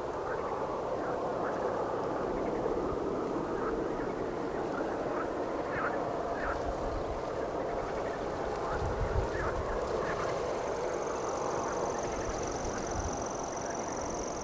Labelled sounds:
Common Grasshopper Warbler (Locustella naevia)
- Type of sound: song